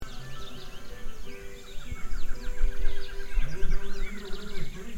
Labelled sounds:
Barred Antshrike (Thamnophilus doliatus)
- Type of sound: song
- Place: Santa Fé de Antioquia, Antioquia, Colombia
- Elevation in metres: 800
- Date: 2017-06-25 07:00
- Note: Second cut of the same individual as XC435936, but three minutes later. Same habitat conditions